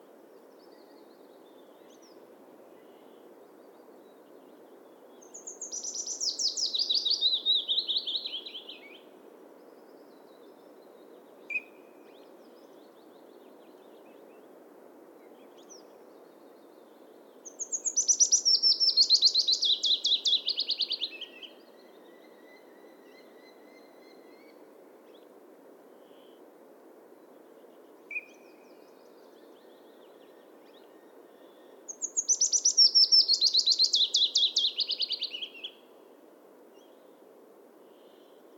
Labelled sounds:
Willow Warbler (Phylloscopus trochilus)
- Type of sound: song